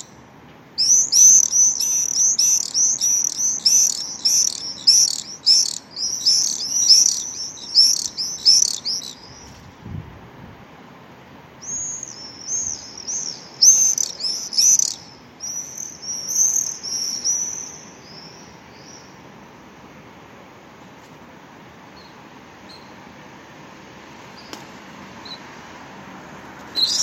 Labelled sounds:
Common Swift (Apus apus)
- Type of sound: duet